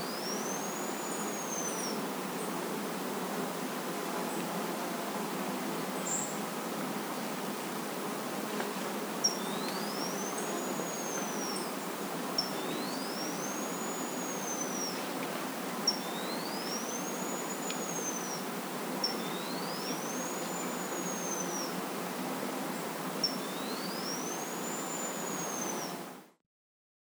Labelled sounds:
Bumblebee Hummingbird (Selasphorus heloisa)
- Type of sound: song